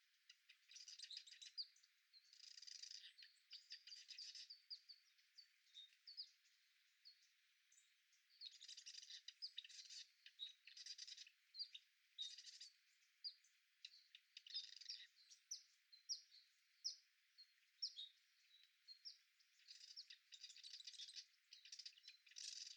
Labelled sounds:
Marsh Wren (Cistothorus palustris)
- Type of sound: song